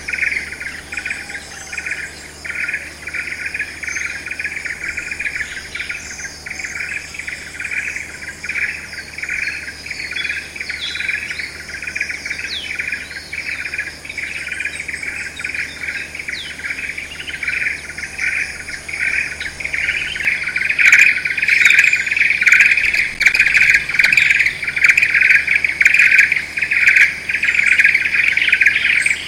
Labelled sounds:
Blue-eared Barbet (Psilopogon duvaucelii)